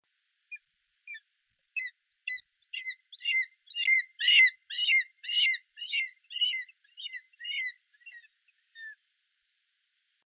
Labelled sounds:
Greater Spotted Eagle (Clanga clanga)
- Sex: female, male
- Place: Rivnens'ka city council (near Rivne), Rivnens'ka oblast, Ukraine
- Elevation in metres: 180
- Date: 2015-05-06 18:00
- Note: Copulation